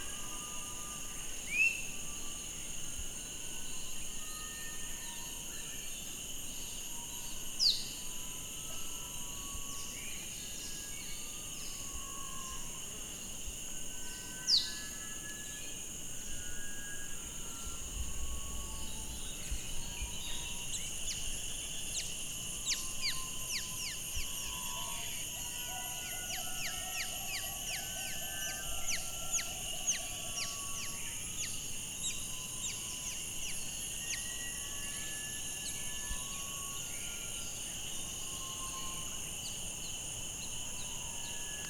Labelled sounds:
Palau Fantail (Rhipidura lepida)
- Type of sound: call